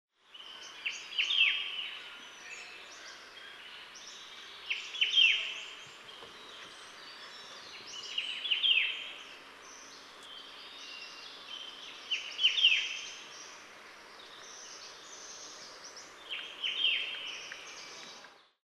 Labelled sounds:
Himalayan Shrike-babbler (Pteruthius ripleyi)
- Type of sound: song
- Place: Mohan area, Corbett NP buffer zone, Uttarakhand, India
- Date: 2019-04-09 11:30